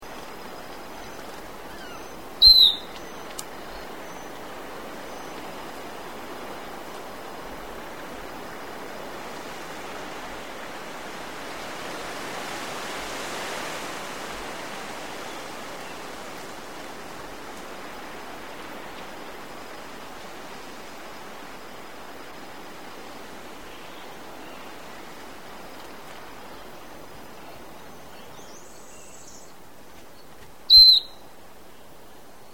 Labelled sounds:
Rufous Casiornis (Casiornis rufus)
- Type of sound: call
- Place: Botanical garden of Santa Cruz, Santa Cruz, Bolivia
- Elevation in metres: 350
- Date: 1995-10-28 7:00